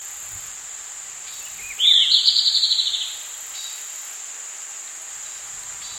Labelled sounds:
Yellow-crowned Elaenia (Myiopagis flavivertex)
- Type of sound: song
- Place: Matoury, La Levée, French Guiana
- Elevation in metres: 10
- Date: 2018-09-28 09:00